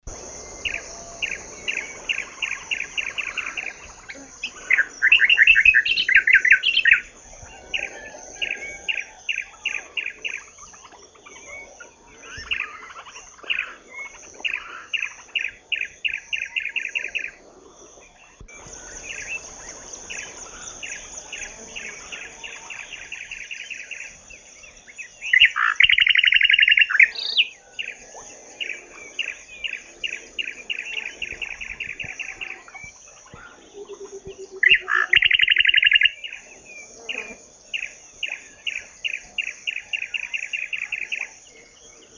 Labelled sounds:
Little Rush Warbler (Bradypterus baboecala)
- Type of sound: Song
- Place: South Luangwa National Park Home, Zambia
- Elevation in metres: 510
- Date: 2003-12-05 06:00
- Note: Also Black Crake calling occasionally